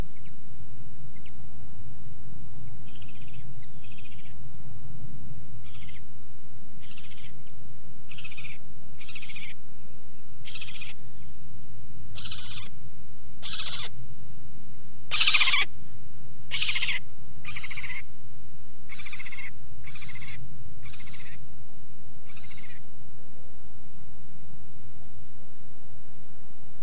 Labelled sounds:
Black-headed Gull (Chroicocephalus ridibundus)
- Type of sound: begging call
- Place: Ballyvoge, Cork, County Cork, Ireland
- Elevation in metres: 50
- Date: 2022-07-26 07:30